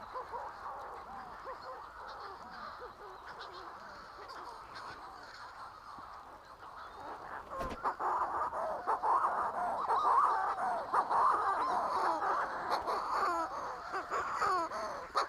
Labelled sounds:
Manx Shearwater (Puffinus puffinus)
- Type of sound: call